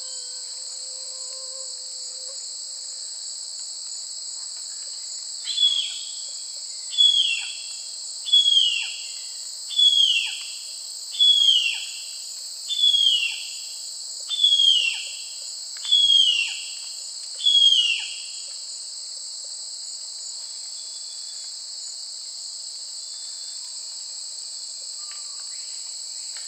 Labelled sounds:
Harpy Eagle (Harpia harpyja)
- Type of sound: begging call